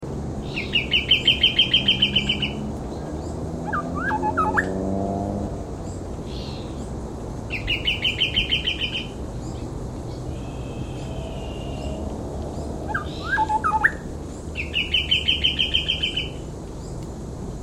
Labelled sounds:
Dusky Antbird (Cercomacroides tyrannina)
- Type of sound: call
- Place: Parque Metropolitano, Panama
- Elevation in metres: 150
- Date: 2007-08-06 10:00